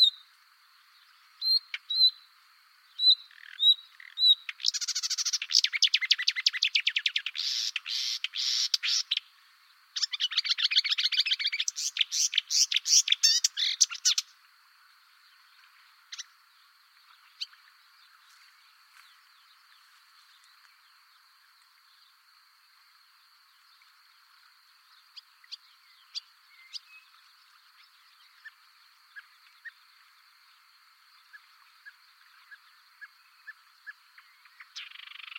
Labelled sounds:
Marsh Warbler (Acrocephalus palustris)
- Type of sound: song